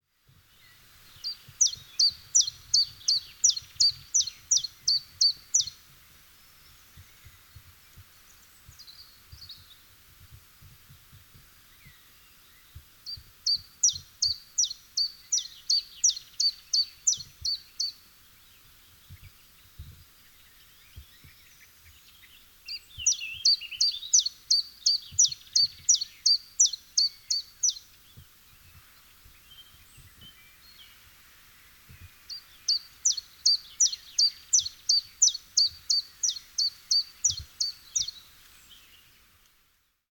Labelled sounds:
Common Chiffchaff (Phylloscopus collybita)
- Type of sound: song
- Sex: male
- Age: adult
- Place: Arrondissement d'Orléans (near Traînou), Loiret, Centre-Val de Loire, France
- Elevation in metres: 130
- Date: 2024-04-02 09:00